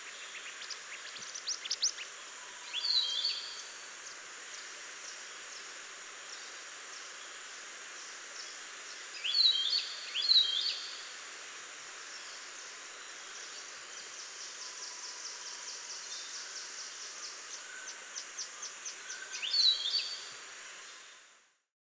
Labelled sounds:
Puff-backed Bulbul (Euptilotus eutilotus)
- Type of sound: call